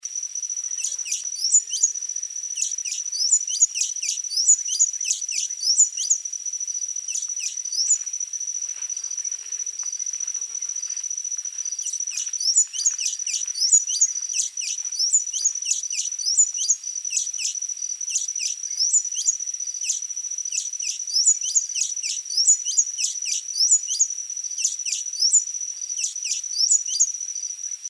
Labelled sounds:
Cinnamon-throated Hermit (Phaethornis nattereri)
- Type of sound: song
- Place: Altos, Piaui, Brazil
- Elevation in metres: 220
- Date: 1998-03-08 07:54
- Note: humid forest edge - lek in low bushes